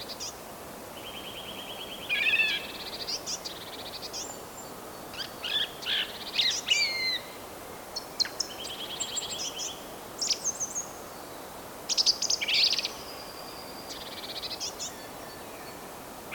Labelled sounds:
Song Thrush (Turdus philomelos)
- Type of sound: song